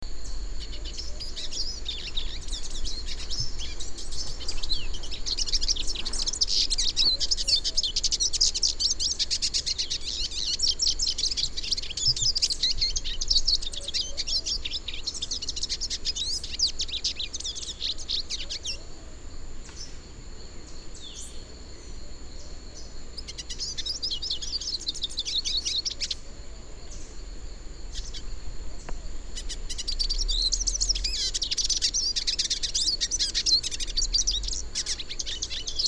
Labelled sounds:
Yellow-bellied Siskin (Spinus xanthogastrus)
- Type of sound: song
- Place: Barinitas, Bolivar, Barinas, Venezuela
- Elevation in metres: 1400
- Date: 2009-02-18 16:00